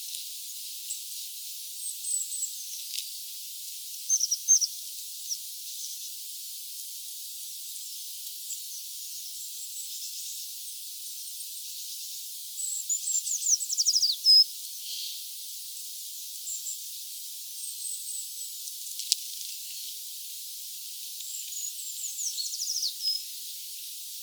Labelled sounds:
Eurasian Treecreeper (Certhia familiaris)